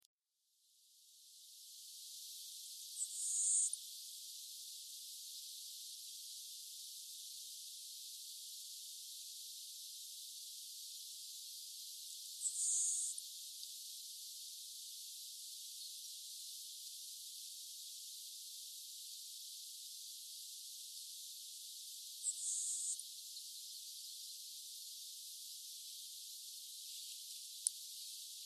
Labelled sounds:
LeConte's Sparrow (Ammospiza leconteii)
- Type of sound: song
- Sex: male
- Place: Canoe Reach, Kinbasket Lake, British Columbia, Canada
- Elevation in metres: 750
- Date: 2013-06-11 07:30
- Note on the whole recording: Semi-annual spring visitor to this location, probably breeding in some years. One of only a handful of intermittent satellite populations within the Rocky Mountain trenches